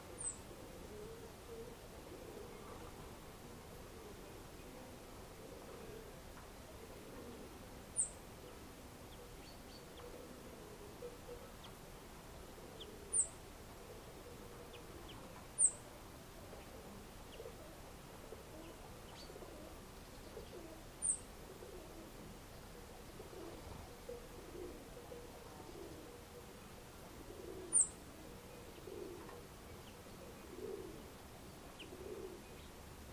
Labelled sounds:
Rock Bunting (Emberiza cia)
- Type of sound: call